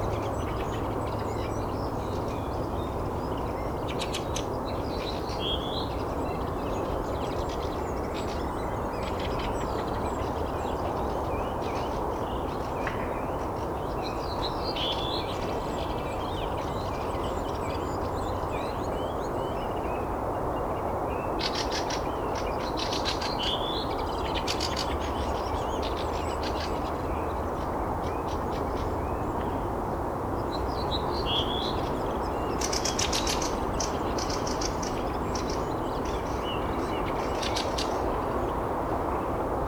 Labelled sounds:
Redwing (Turdus iliacus)
- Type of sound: song